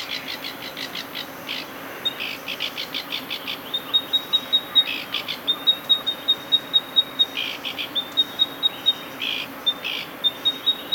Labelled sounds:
Sharpe's Akalat (Sheppardia sharpei)
- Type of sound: alarm call